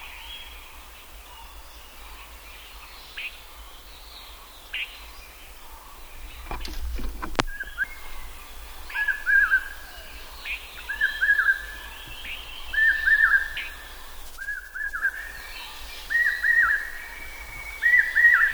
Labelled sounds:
Large Hawk-Cuckoo (Hierococcyx sparverioides)
- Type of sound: song
- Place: Corbett NP, Uttaranchal, India
- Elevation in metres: 600